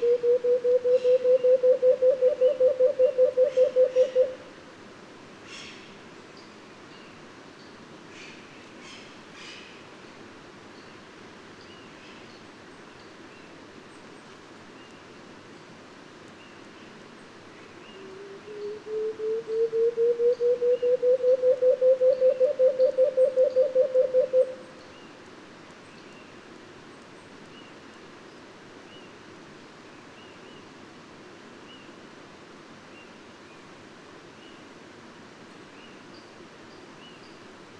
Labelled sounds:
Chestnut-throated Huet-huet (Pteroptochos castaneus)
- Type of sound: song